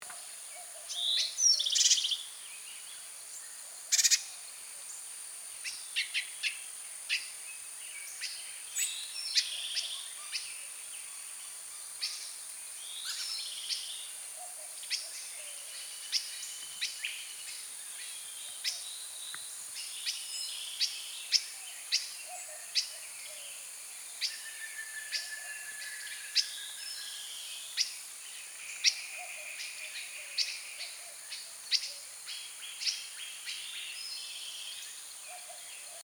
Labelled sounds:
Bewick's Wren (Thryomanes bewickii)
- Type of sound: call, song
- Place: Tubac, Santa Cruz County, Arizona, United States
- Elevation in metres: 950
- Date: 2019-07-20 10:00
- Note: Multiple birds about 15m away in cottonwood dominated riparian area, almost all foreground calls are Bewick's Wren